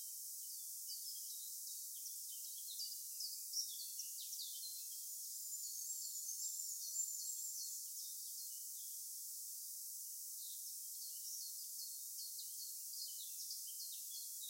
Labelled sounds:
Goldcrest (Regulus regulus)
- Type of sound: song